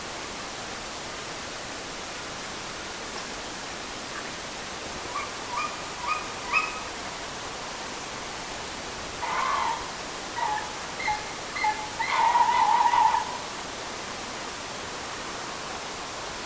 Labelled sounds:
Tawny Owl (Strix aluco)
- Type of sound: call